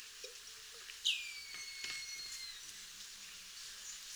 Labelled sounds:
Flammulated Flycatcher (Ramphotrigon flammulatum)
- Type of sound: song
- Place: Oax, Mex, parque Nacional Huatulco, Mexico
- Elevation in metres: 100
- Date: 2024-03-14 07:26